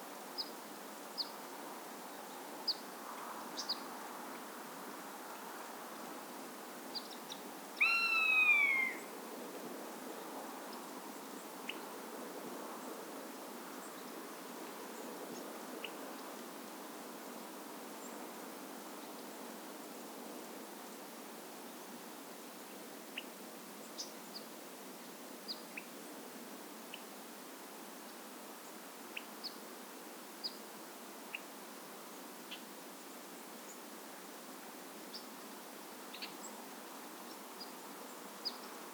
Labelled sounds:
Rough-legged Buzzard (Buteo lagopus)